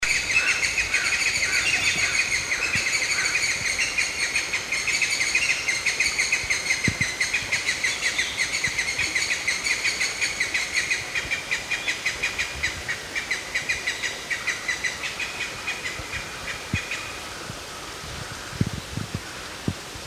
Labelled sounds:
Okinawa Rail (Hypotaenidia okinawae)
- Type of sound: call
- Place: Hiji Falls, Japan
- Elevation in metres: 50
- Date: 2013-03-20 07:30
- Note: Recorded along the river on the Hiji falls trail, after the bird was flushed from the trail